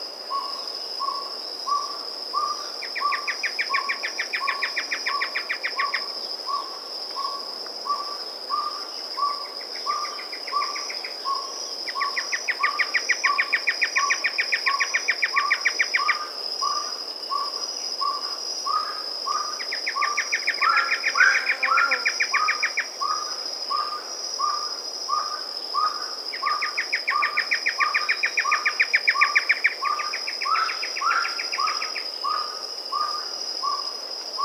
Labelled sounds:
Black-hooded Antwren (Formicivora erythronotos)
- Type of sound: song